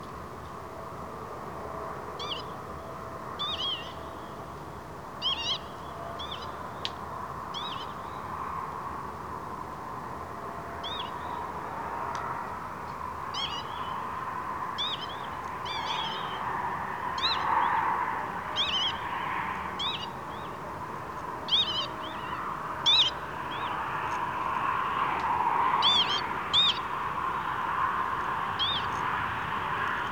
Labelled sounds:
Northern Lapwing (Vanellus vanellus)
- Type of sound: nocturnal flight call
- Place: Hachmühlen, Niedersachsen, Germany
- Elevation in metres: 110
- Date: 2021-02-05 05:00
- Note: Not modified